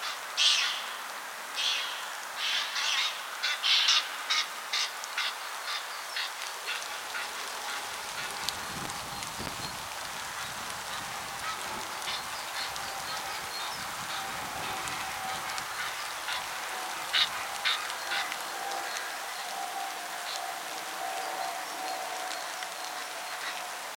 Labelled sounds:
Egyptian Goose (Alopochen aegyptiaca)
- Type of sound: call